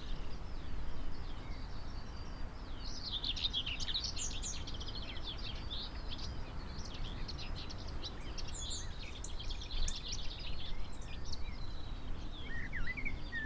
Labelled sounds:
Common Blackbird (Turdus merula)